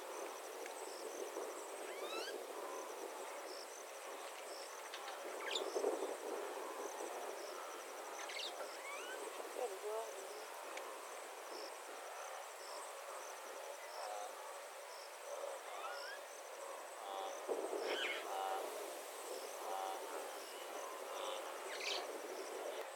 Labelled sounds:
Rüppell's Starling (Lamprotornis purpuroptera)
- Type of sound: call